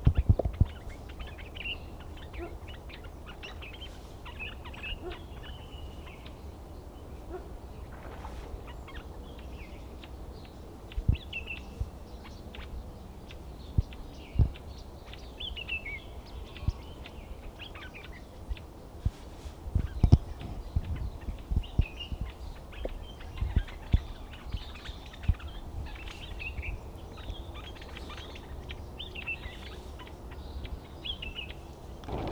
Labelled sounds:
African Red-eyed Bulbul (Pycnonotus nigricans)
- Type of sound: call
- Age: adult
- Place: Seven Dams Conservancy, Bloemfontein, Free State, South Africa
- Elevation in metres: 1400
- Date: 2023-07-16 08:30